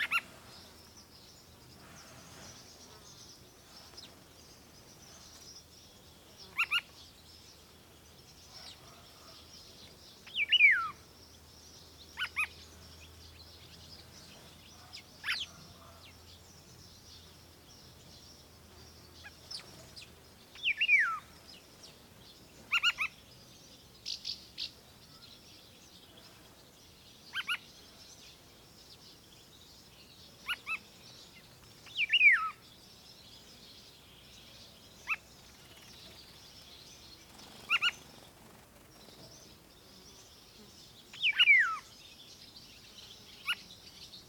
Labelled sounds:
Eurasian Golden Oriole (Oriolus oriolus)